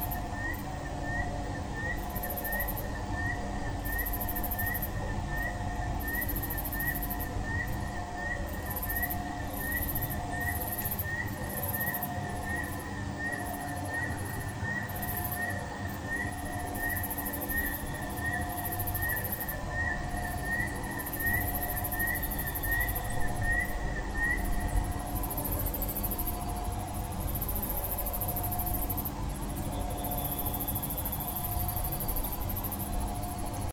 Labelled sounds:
Helmeted Guineafowl (Numida meleagris)